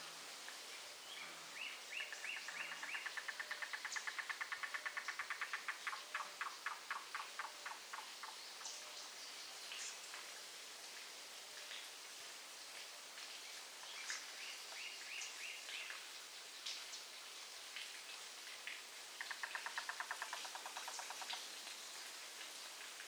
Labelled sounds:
Yellow-billed Cuckoo (Coccyzus americanus)
- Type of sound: call